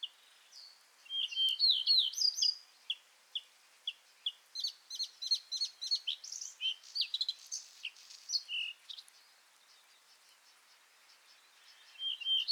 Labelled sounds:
Bluethroat (Luscinia svecica)
- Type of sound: song